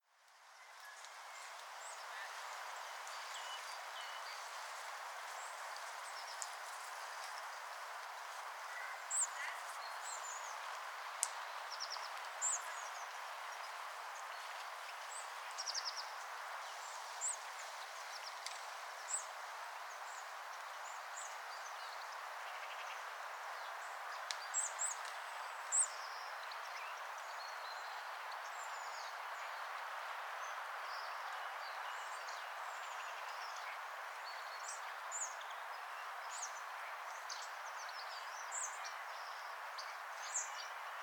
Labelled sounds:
Hawfinch (Coccothraustes coccothraustes)
- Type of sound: call, flight call
- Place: Tyresö, Tyresö Municipality, Stockholms län, Sweden
- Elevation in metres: 10
- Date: 2021-01-23 09:00
- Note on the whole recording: Calls from small group of four individuals